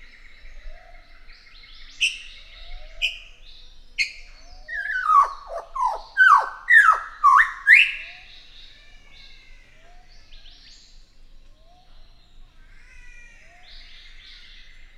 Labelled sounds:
Albert's Lyrebird (Menura alberti)
- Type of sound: song